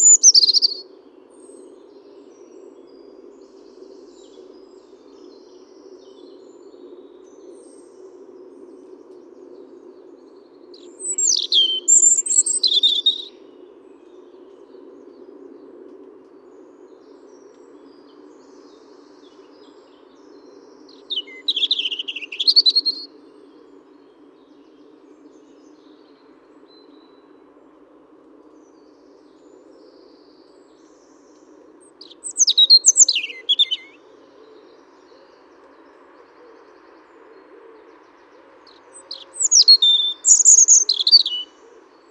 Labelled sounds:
European Robin (Erithacus rubecula)
- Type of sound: song